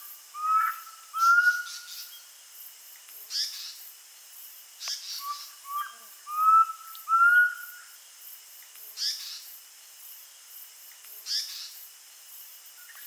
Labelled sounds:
Black Cuckoo (Cuculus clamosus)
- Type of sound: call